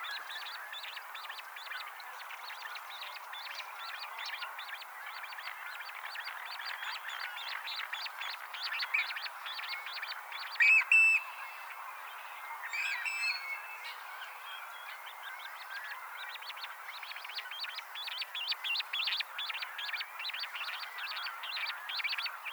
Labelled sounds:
Western Grebe (Aechmophorus occidentalis)